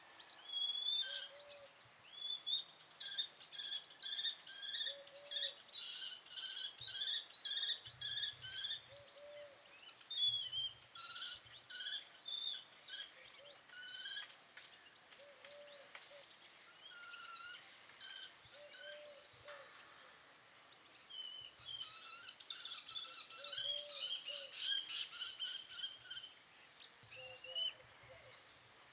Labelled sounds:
Common Kestrel (Falco tinnunculus)
- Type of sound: call
- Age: adult, juvenile
- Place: Chassey, Côte-d'Or, Bourgogne-Franche-Comté, France
- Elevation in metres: 320
- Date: 2023-08-12 07:00
- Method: in the hand